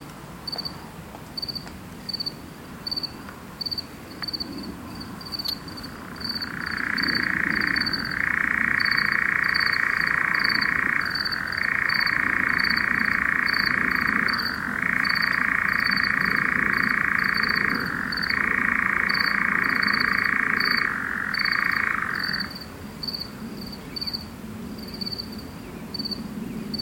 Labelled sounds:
European Nightjar (Caprimulgus europaeus)
- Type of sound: song
- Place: Berlin, Berlin, Germany
- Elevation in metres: 60
- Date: 2012-05-21 19:00